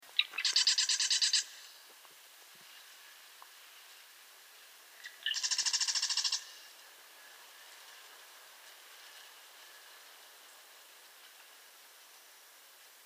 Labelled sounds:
Marsh Wren (Cistothorus palustris)
- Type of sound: song
- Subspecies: deserticola
- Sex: male
- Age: adult
- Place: Río Hardy below Rancho Mil, Baja California, Mexico
- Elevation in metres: 1
- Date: 2021-05-20 15:27
- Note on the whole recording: not seen; a.k.a. C. p. aestuarinus